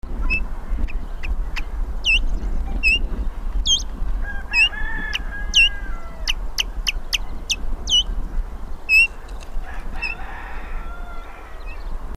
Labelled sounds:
Black-winged Kite (Elanus caeruleus)
- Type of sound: call, flight call
- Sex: female, male
- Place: espartinas, sevilla, andalucía, Spain
- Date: 2017-01-07